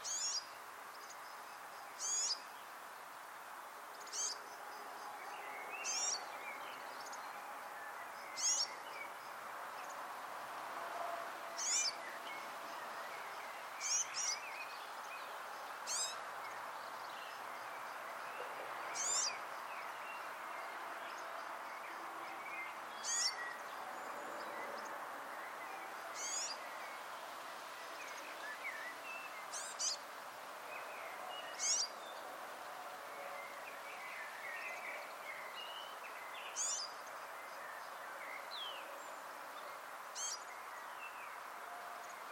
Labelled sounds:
European Serin (Serinus serinus)
- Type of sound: call